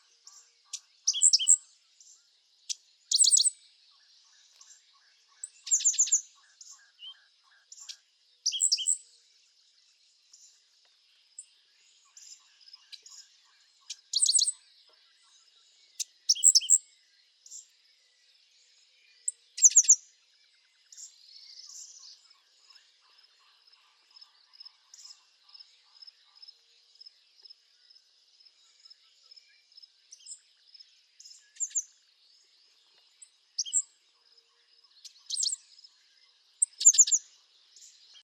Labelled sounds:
Five-striped Sparrow (Amphispizopsis quinquestriata)
- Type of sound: song